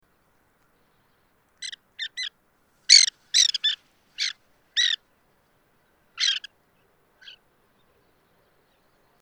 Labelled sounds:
Black Turnstone (Arenaria melanocephala)
- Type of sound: call
- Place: Oyhut Game Range, Ocean Shores, Grays Harbor, Washington, United States
- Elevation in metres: 10
- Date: 2012-09-08 15:00
- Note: natural vocalizations; calls from a flying lone individual near a larger flock of the species, on mudflats surrounding a small brackish pool